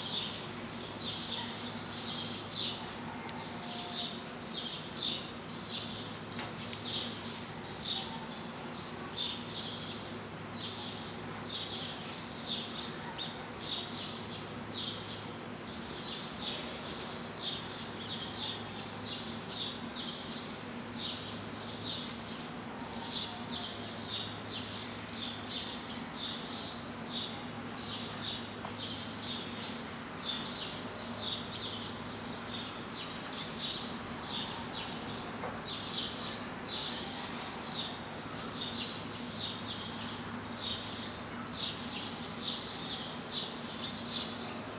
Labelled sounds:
Bananaquit (Coereba flaveola)